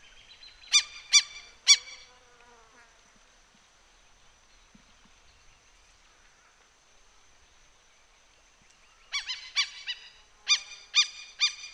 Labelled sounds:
African Wattled Lapwing (Vanellus senegallus)
- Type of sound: call